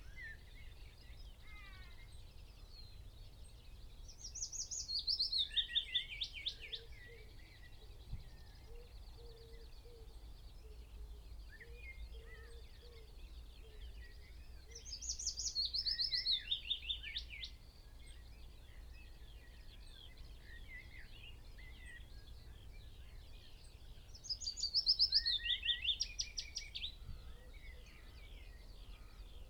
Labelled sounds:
Willow Warbler (Phylloscopus trochilus)
- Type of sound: song